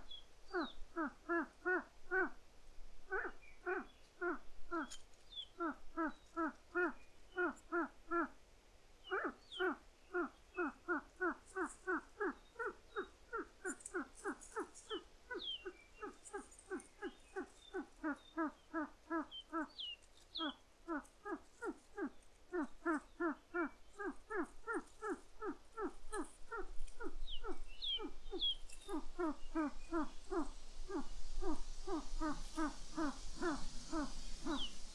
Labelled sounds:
Sharp-tailed Grouse (Tympanuchus phasianellus)
- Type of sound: call